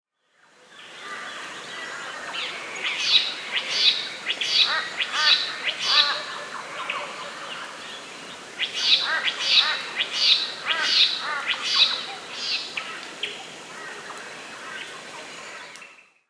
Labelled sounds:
Leaden Flycatcher (Myiagra rubecula)
- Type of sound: call
- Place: Mango Lagoon, Oyala-Thumotang NP, Queensland, Australia
- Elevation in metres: 80
- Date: 2018-08-30 09:30